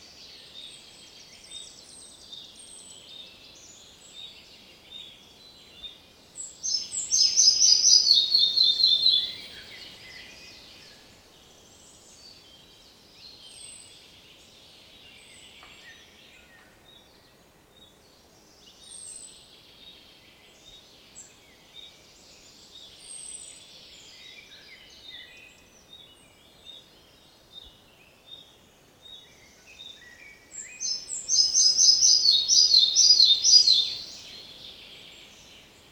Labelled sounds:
Red-breasted Flycatcher (Ficedula parva)
- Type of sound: song